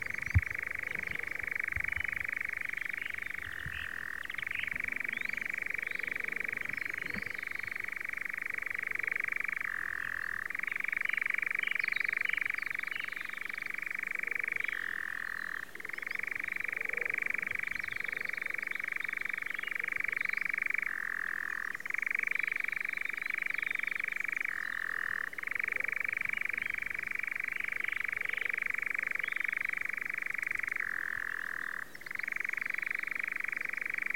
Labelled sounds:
European Nightjar (Caprimulgus europaeus)
- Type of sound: call, flight call
- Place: Angus, Scotland, United Kingdom
- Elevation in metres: 110
- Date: 2016-06-13 22:30